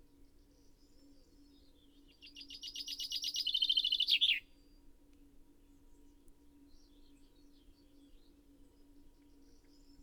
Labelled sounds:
Common Chaffinch (Fringilla coelebs)
- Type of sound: song